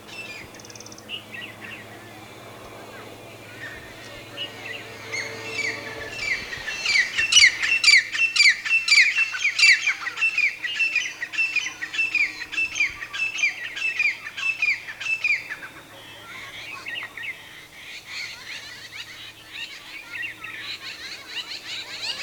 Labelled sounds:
Grey Francolin (Ortygornis pondicerianus)
- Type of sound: song